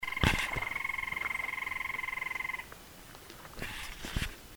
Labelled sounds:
Pale-bellied Tapaculo (Scytalopus griseicollis)
- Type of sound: song
- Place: Parque Nacional Natural Chingaza, Cundinamarca, Colombia
- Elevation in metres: 3200
- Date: 2011-12-30 08:00